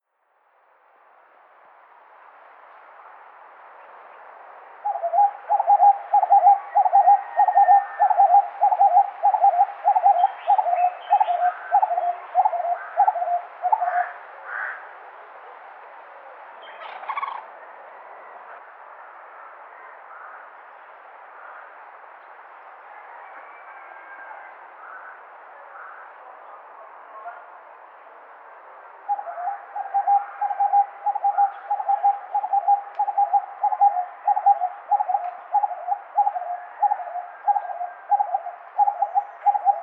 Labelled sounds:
Vinaceous Dove (Streptopelia vinacea)
- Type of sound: song
- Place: Bissau, Bissau, Guinea-Bissau
- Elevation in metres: 30
- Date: 2020-01-13 07:28